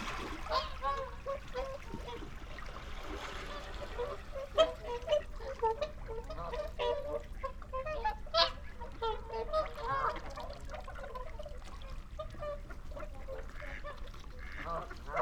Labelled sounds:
Whooper Swan (Cygnus cygnus)